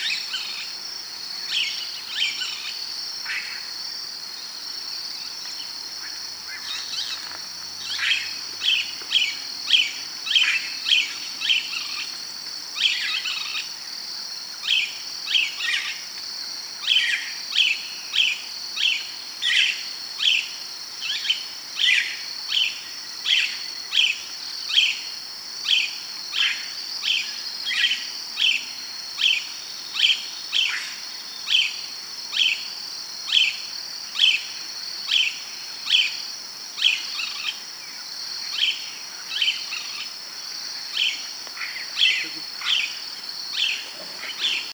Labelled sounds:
Boat-billed Flycatcher (Megarynchus pitangua)
- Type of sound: dawn song